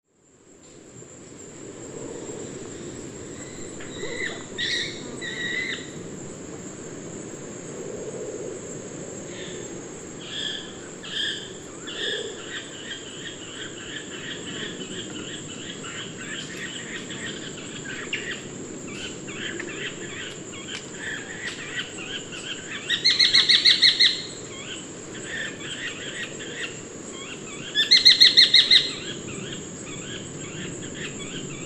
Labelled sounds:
Chattering Kingfisher (Todiramphus tutus)
- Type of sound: call
- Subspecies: atiu
- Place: Coastal Rainforest, Lake Te Roto area, Atiu, Cook Islands, New Zealand
- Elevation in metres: 20
- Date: 2012-07-30 16:24
- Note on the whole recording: Same birds as XC 110941. Two birds flying from tree to tree, calling out to each other. Recording equipment: Telinga Pro 7 Stereo Dat Mic, Sound devices 702